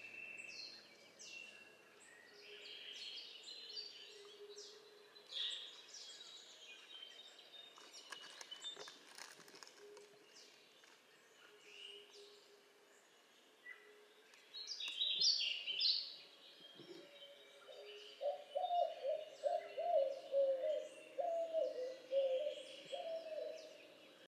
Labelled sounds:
Warbling Vireo (Vireo gilvus)